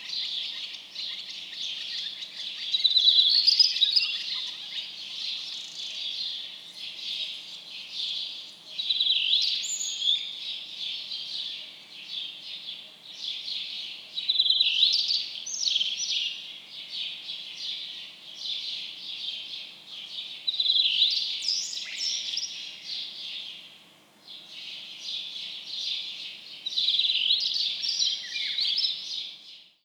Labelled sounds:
Common Redstart (Phoenicurus phoenicurus)